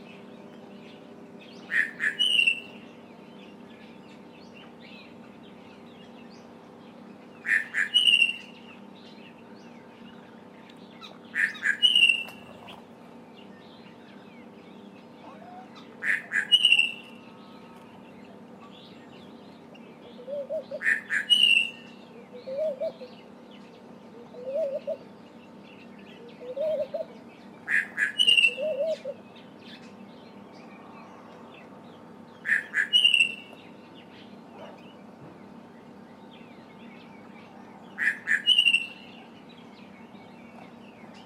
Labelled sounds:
Bokmakierie (Telophorus zeylonus)
- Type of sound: call
- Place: Grahamstown, Western District, Eastern Cape, South Africa
- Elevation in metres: 600
- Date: 2016-11-25 06:00
- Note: Bird heard calling from a large tree in a suburban garden in the early morning